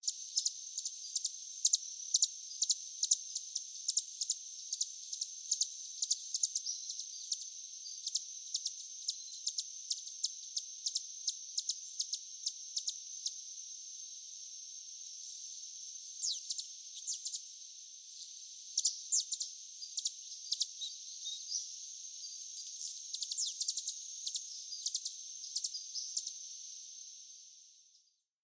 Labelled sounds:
Little Woodstar (Chaetocercus bombus)
- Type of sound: call
- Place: Copalinga Lodge (Zamora - Zamora Chinchipe), Ecuador
- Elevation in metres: 950
- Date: 2014-12-31 17:30